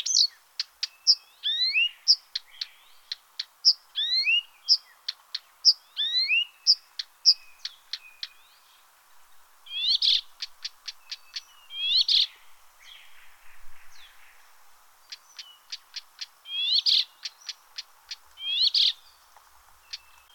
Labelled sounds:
Blyth's Reed Warbler (Acrocephalus dumetorum)